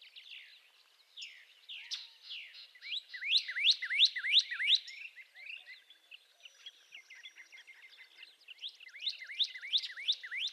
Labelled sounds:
Pyrrhuloxia (Cardinalis sinuatus)
- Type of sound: song